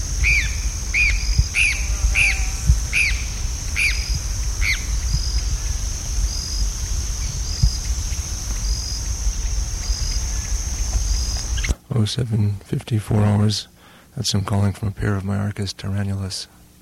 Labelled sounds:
Brown-crested Flycatcher (Myiarchus tyrannulus)
- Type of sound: song